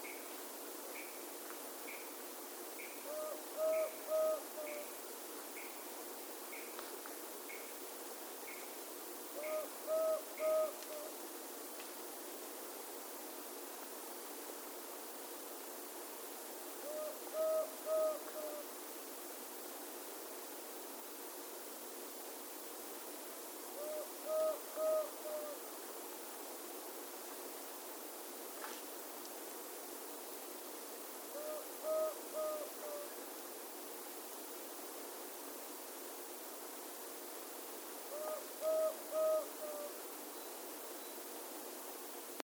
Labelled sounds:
Bare-shanked Screech Owl (Megascops clarkii)
- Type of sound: song